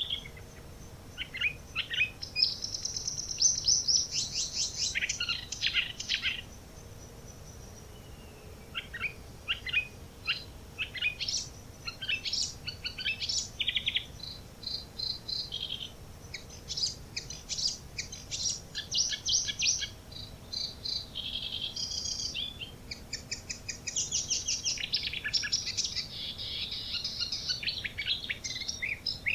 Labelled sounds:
Marsh Warbler (Acrocephalus palustris)
- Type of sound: song